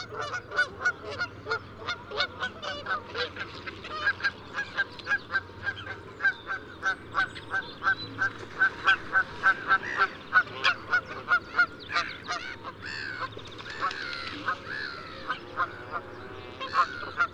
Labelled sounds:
Canada Goose (Branta canadensis)
- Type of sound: alarm call, call, flight call
- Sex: female, male
- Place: Fareham District (near Warsash), Hampshire, England, United Kingdom
- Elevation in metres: 0
- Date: 2014-04-02 06:59
- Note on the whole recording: Canada soundscape ... high pass filter used ... parabolic ... male of one pair chasing male of another pair